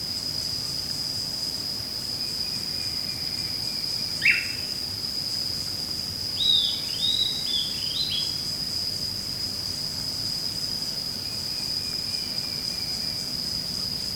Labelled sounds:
Southern Antpipit (Corythopis delalandi)
- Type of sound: song